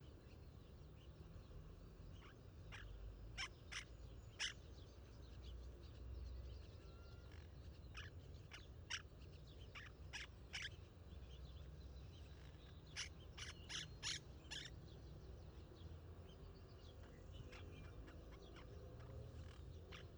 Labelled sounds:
Monk Parakeet (Myiopsitta monachus)
- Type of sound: call
- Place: Iztapalapa (near Ciudad de México), Ciudad de México, Mexico
- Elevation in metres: 2200
- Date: 2023-07-21 09:34